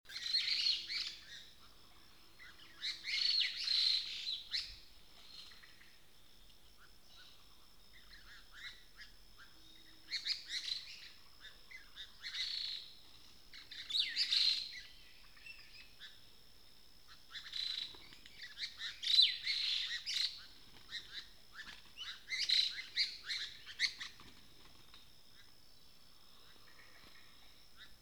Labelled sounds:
Wayanad Laughingthrush (Pterorhinus delesserti)
- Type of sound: alarm call
- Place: Agumbe, Shimoga, Karnataka, India
- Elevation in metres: 650
- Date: 2016-10-17 09:00